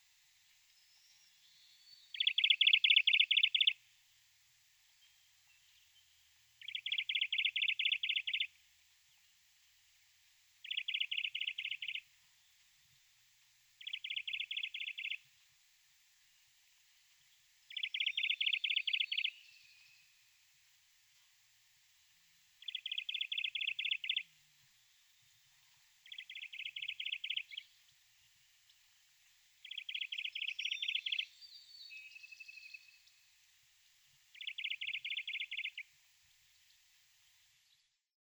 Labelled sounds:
Juniper Titmouse (Baeolophus ridgwayi)
- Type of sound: song